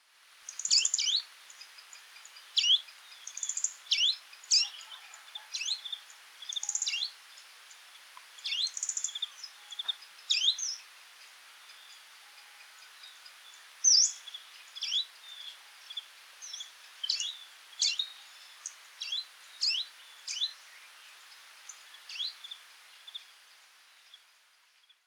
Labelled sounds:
Pallas's Leaf Warbler (Phylloscopus proregulus)
- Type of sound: call
- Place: Phôngsali (track west of Phou Fa), Phongsali, Laos
- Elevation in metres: 1400
- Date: 2023-11-25 08:15